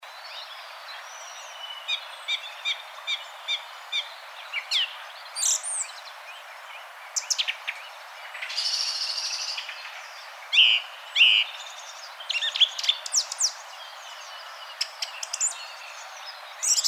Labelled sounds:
Song Thrush (Turdus philomelos)
- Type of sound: song
- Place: Cilgwyn, Carmarthenshire, Wales, United Kingdom
- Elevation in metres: 80
- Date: 2018-03-07 18:10